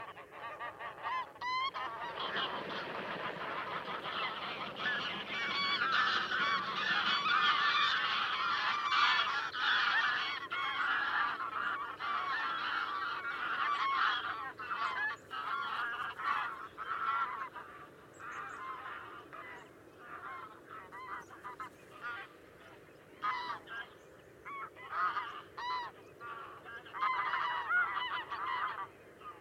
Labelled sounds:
Greylag Goose (Anser anser)
- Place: La Cabane de Moins (near Breuil-Magné), Charente-Maritime, Nouvelle-Aquitaine, France
- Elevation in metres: 0
- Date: 2020-12-09